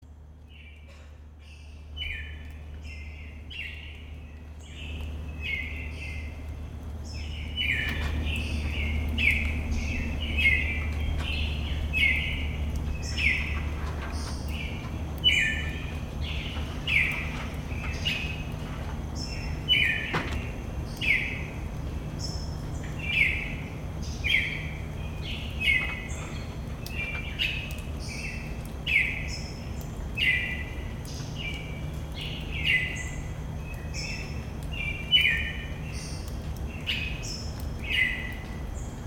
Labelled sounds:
Red-legged Thrush (Turdus plumbeus)
- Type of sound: song
- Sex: male
- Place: Puerto Plata, Dominican Republic
- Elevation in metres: 60
- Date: 2015-01-20 07:30